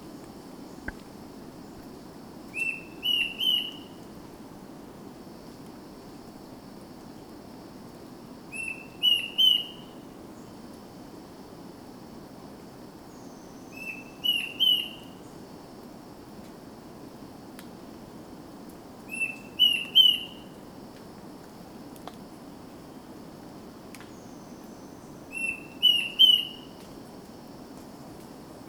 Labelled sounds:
Cundinamarca Antpitta (Grallaria kaestneri)
- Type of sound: song